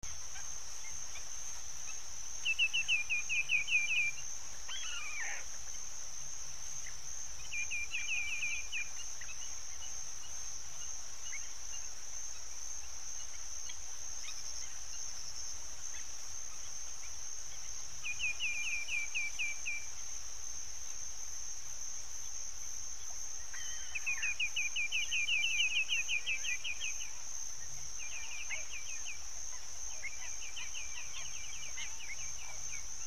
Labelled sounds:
Common Greenshank (Tringa nebularia)
- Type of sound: flight call
- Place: brazo del este, sevilla, andalucía, Spain
- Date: 2016-03-29